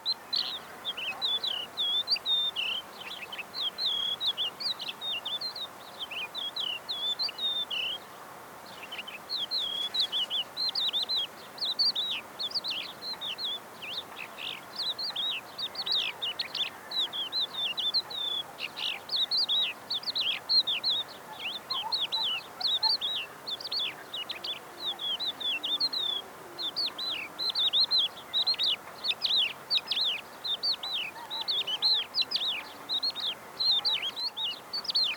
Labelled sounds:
Crested Lark (Galerida cristata)